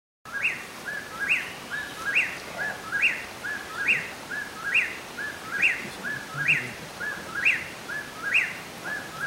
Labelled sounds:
Eastern Whip-poor-will (Antrostomus vociferus)
- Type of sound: call, song
- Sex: male
- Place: Aptos, Santa Cruz, California, United States
- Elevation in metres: 140
- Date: 2013-05-29 21:30